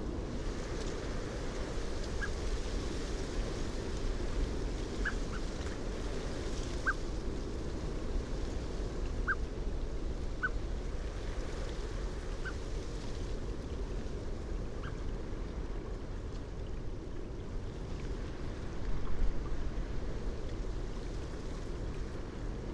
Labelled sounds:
Common Blackbird (Turdus merula)